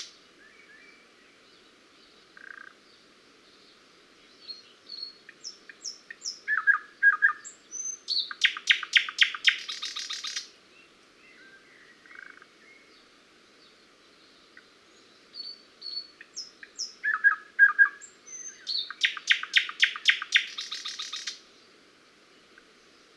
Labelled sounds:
Thrush Nightingale (Luscinia luscinia)
- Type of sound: song